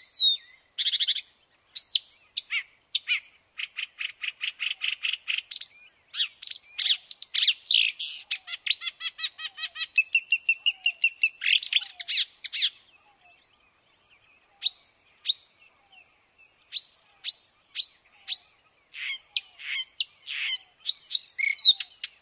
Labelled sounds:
Marsh Warbler (Acrocephalus palustris)